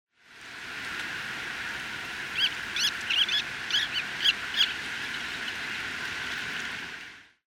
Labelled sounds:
Surfbird (Calidris virgata)
- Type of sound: call
- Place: north jetty, Mission Beach, San Diego County, California, United States
- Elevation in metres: 0
- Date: 2013-04-01 09:42
- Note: on jetty by ocean one of the over 1/2 dozen present Surfbirds is calling